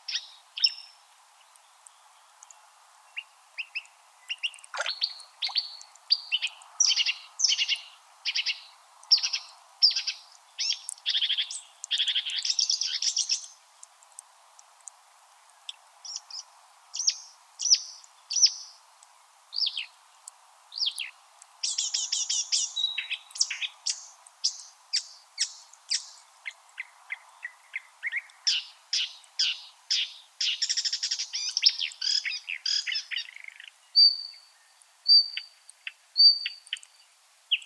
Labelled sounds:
Marsh Warbler (Acrocephalus palustris)
- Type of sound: song